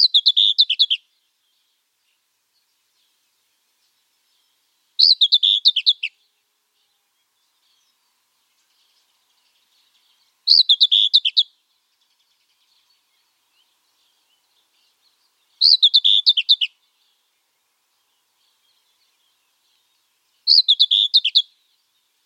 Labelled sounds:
Common Whitethroat (Curruca communis)
- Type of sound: song